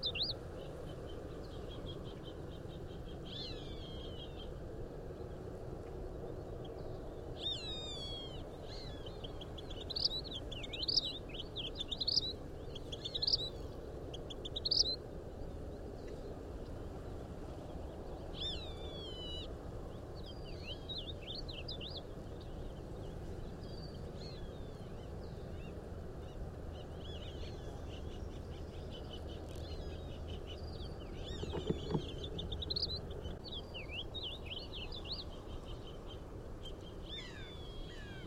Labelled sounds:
Vermilion Flycatcher (Pyrocephalus obscurus)
- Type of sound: song